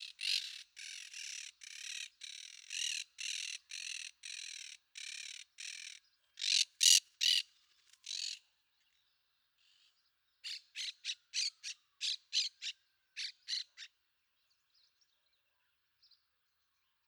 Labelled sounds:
Monk Parakeet (Myiopsitta monachus)
- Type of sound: call
- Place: San Lorenzo Cacaotepec, San Lorenzo Cacaotepec, Oaxaca, Mexico
- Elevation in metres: 1600
- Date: 2021-04-11 07:30
- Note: wildtronics mono amplified Tascam Dr05 Breeding site